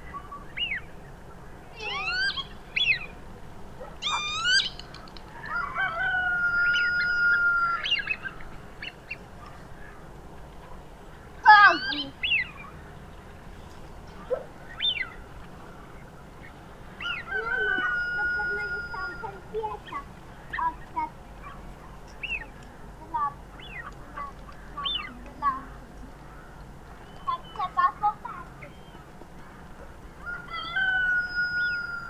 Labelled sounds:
Northern Lapwing (Vanellus vanellus)
- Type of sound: flight call